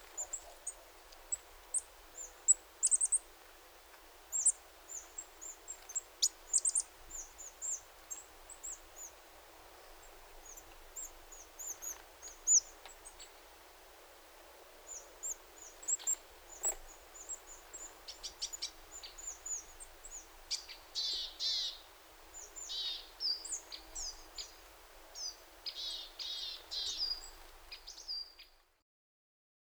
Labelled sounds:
Willow Tit (Poecile montanus)
- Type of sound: call